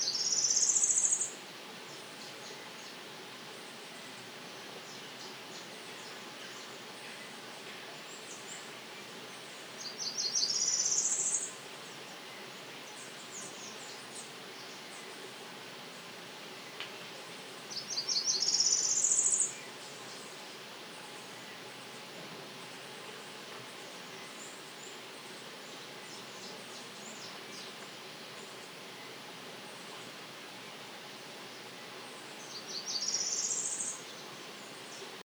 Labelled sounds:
Tropical Parula (Setophaga pitiayumi)
- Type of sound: song